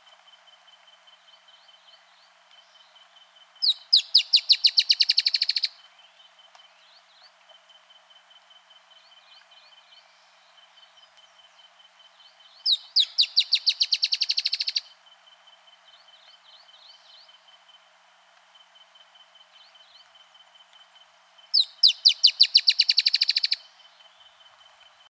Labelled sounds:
Dusky-tailed Antbird (Drymophila malura)
- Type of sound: song